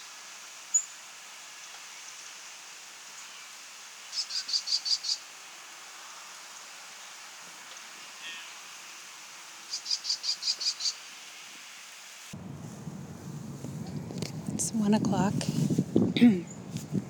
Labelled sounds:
Black-tailed Gnatcatcher (Polioptila melanura)
- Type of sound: song